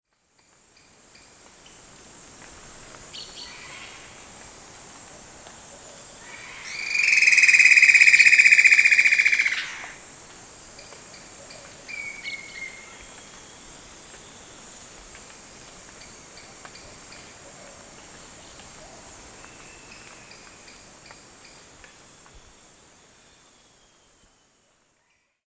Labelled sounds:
Cinnamon-throated Woodcreeper (Dendrexetastes rufigula)
- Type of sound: song
- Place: Canopy Walkway, Iwokrama Reserve, Guyana
- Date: 2010-11-17
- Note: 1 stanza in response to playback